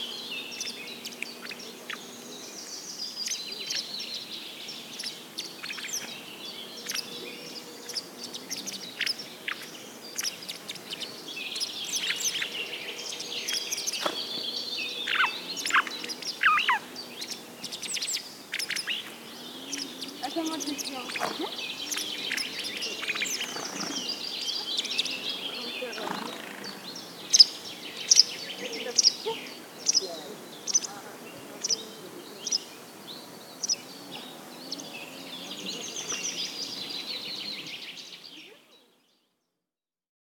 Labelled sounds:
White Wagtail (Motacilla alba)